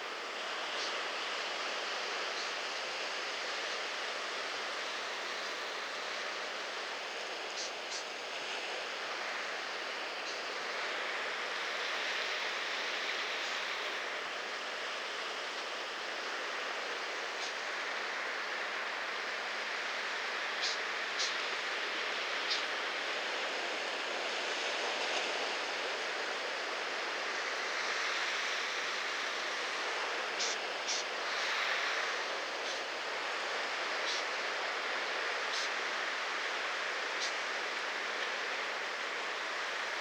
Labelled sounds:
Eurasian Reed Warbler (Acrocephalus scirpaceus)